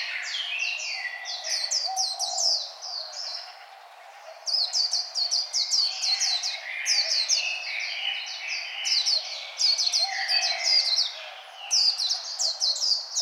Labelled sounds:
Swinhoe's White-eye (Zosterops simplex)
- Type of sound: dawn song